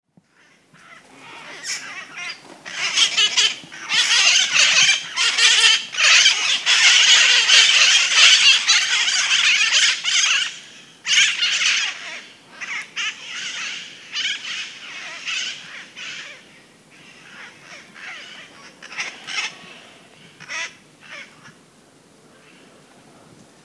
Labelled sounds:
Red-masked Parakeet (Psittacara erythrogenys)
- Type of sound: call, song
- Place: Reserva Natural La Ceiba (Zapotillo - Loja) Cabeza de Toro, Ecuador
- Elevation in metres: 460
- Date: 2014-09-03 10:30